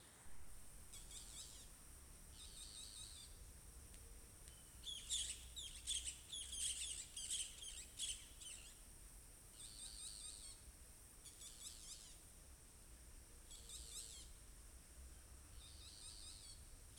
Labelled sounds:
Boat-billed Flycatcher (Megarynchus pitangua)
- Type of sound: song
- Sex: female, male
- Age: adult
- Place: Zoológico Municipal de Guarulhos, Guarulhos, São Paulo, Brazil
- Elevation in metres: 750
- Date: 2020-02-21 6:44